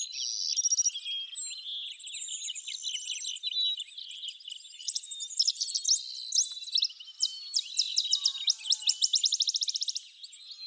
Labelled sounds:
Botteri's Sparrow (Peucaea botterii)
- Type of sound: dawn song